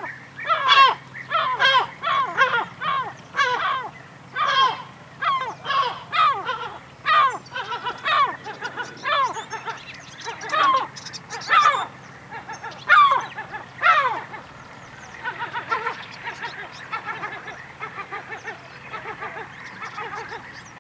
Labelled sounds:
Yellow-legged Gull (Larus michahellis)
- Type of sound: flight call